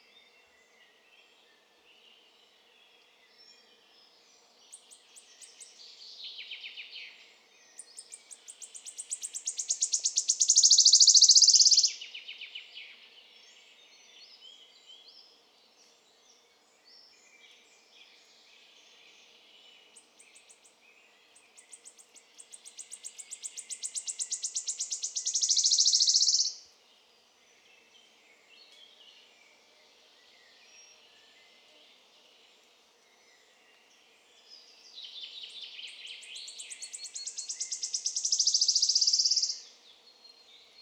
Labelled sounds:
Wood Warbler (Phylloscopus sibilatrix)
- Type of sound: song